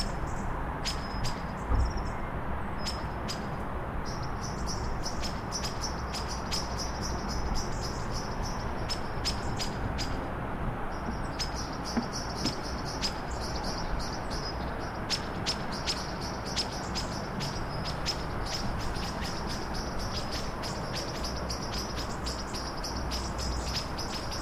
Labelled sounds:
Black-throated Thrush (Turdus atrogularis)
- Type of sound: call